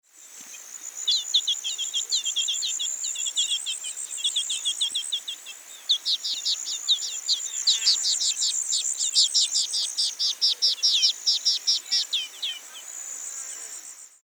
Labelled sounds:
Locust Finch (Paludipasser locustella)
- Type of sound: call
- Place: Chitunta plain, Mwinilunga, North-Western province, Zambia
- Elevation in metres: 1400
- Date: 2020-06-29
- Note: small group, calls both on ground and when flushed